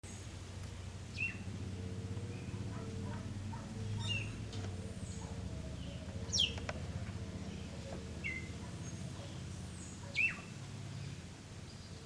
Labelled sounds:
Pearly-eyed Thrasher (Margarops fuscatus)
- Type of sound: song
- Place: cidra, Puerto Rico
- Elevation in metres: 500
- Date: 2009-05-15
- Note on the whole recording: urb sabanera Extract from a video of enerediedo on youtube